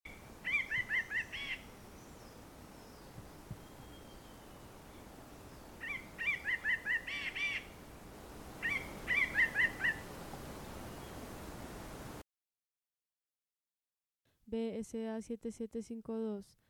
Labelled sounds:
Southern Mountain Cacique (Cacicus chrysonotus)
- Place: La Cristalina, Colombia
- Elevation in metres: 3100
- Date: 2002-02-21